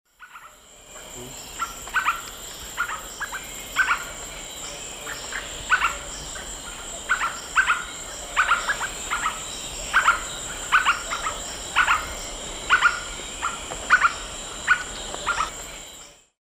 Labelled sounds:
Plumbeous Antbird (Myrmelastes hyperythrus)
- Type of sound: call
- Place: Sucumbíos: Pañacocha, left (n) bank Río Napo, Ecuador
- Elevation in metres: 230